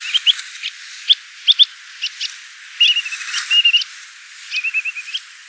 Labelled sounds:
Sharp-tailed Sandpiper (Calidris acuminata)
- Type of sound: call
- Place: Buir Nuur Laguna #1, Mongolia
- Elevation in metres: 578
- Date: 2010-08-06 10:15